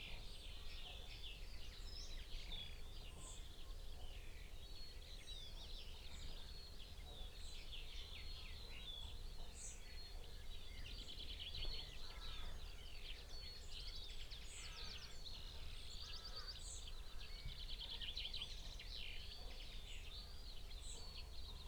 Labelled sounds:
Willow Warbler (Phylloscopus trochilus)